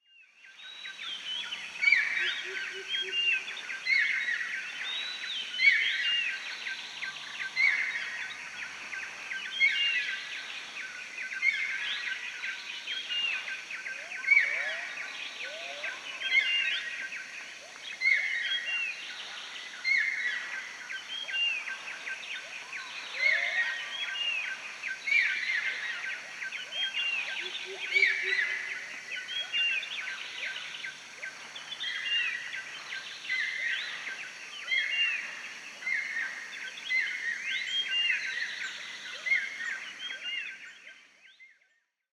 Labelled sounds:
Stork-billed Kingfisher (Pelargopsis capensis)
- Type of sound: song
- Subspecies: malaccensis
- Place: Ulu Muda, Kedah (nr Earth Lodge), Malaysia
- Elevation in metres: 120
- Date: 2018-03-22 09:00